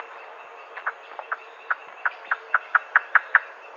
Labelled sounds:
Western Nicator (Nicator chloris)
- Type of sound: call
- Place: Antwikwaa, Ghana
- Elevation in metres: 150
- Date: 2012-03-11 8:06